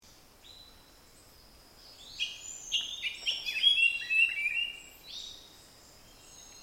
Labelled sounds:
Visayan Bulbul (Hypsipetes guimarasensis)
- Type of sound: song
- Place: Negros; Patag, Philippines
- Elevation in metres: 830
- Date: 2010-05-16
- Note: Previously published on AVoCet as AV10794. Certainty: 100%. ID determined by: not specifically indicated; recordist normally sees birds recorded and indicates if any question. GPS: recordist's estimate